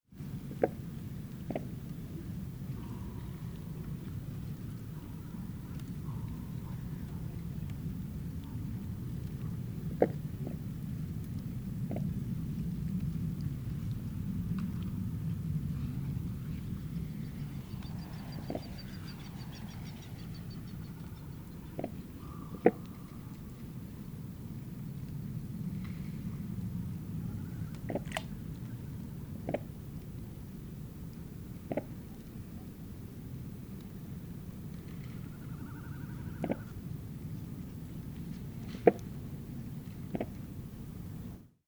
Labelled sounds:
Common Crane (Grus grus)
- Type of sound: call, wings
- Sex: female, male
- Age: adult
- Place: Gmina Kampinos (near Kampinos), warszawski zachodni, mazowieckie, Poland
- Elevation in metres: 90
- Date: 2020-04-03 22:00